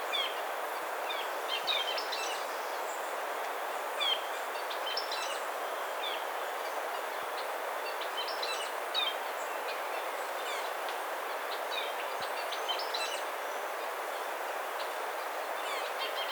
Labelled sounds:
Chestnut-breasted Chlorophonia (Chlorophonia pyrrhophrys)
- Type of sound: call, song
- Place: Ibagué, Tolima, Colombia
- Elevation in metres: 2300
- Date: 2020-07-23 08:00